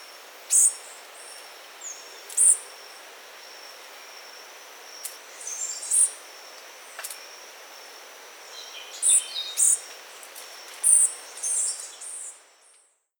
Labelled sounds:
Santa Marta Brushfinch (Atlapetes melanocephalus)
- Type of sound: call
- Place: Santa Marta, Magdalena, Colombia
- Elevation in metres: 1500
- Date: 2018-12-02 07:30